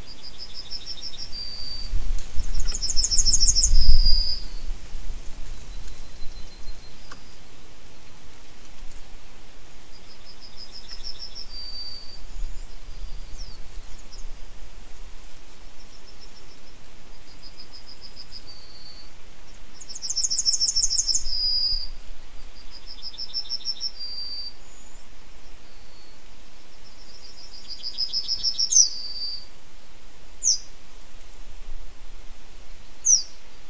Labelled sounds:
Yellowhammer (Emberiza citrinella)
- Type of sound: song